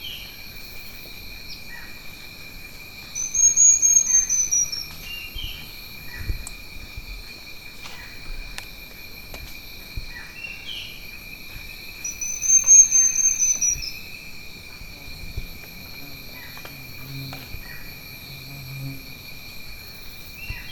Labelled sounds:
Rio Madeira Stipplethroat (Epinecrophylla amazonica)
- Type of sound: song
- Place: Los Indios, Pando, BO, Bolivia
- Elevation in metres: 150
- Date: 2005-10-12 06:28
- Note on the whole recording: track T168. Habitat: Tall riverine forest. Weather: Clear, humid. Perch height: 8m. Distance to observer: 10m. Id-ed by: sight. Sex of main vocalizer: M. Number vocalizing: 1